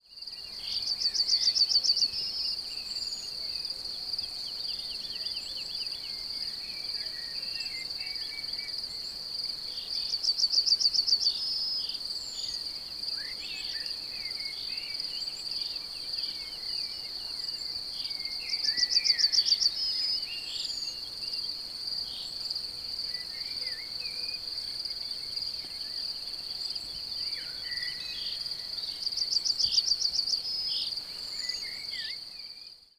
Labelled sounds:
Yellowhammer (Emberiza citrinella)
- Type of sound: song
- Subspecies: citrinella
- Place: Fournels, Lozère, Languedoc-Roussillon Midi-Pyrénées, France
- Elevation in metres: 1000
- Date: 2016-06-03 20:20